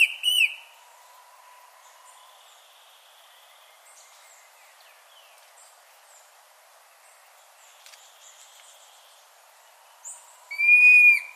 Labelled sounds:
Tufted Antshrike (Mackenziaena severa)
- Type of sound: song